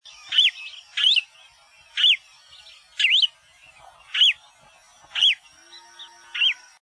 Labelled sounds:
Yellow-rumped Marshbird (Pseudoleistes guirahuro)
- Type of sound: flight call
- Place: San Miguel Potrero Departamento de Itapúa, Paraguay
- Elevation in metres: 280
- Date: 2001-09-27 11:00